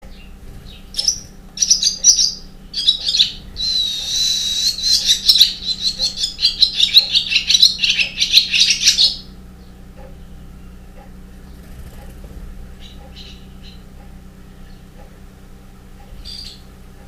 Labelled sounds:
Barn Swallow (Hirundo rustica)
- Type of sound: call, flight call, song
- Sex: female, male
- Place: chiclana, cádiz, andalucía, Spain
- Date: 2017-03-20